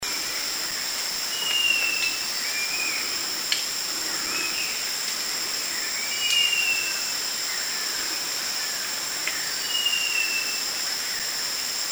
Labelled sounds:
Tawny-crowned Greenlet (Tunchiornis ochraceiceps)
- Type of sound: song
- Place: São Gabriel da Cachoeira, Amazonas, Brazil
- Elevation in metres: 70
- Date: 1998-12-19 09:18
- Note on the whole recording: right bank of rio Negro - terra firme forest